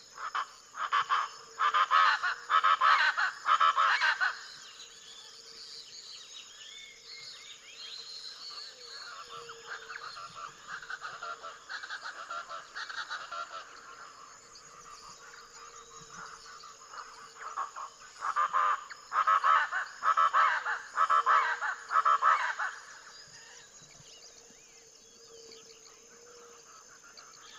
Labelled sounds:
Speckled Chachalaca (Ortalis guttata)
- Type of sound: call